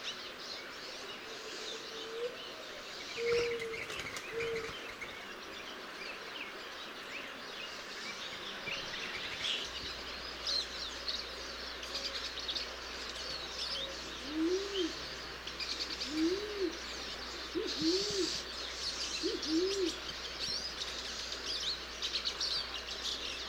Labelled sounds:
Band-tailed Pigeon (Patagioenas fasciata)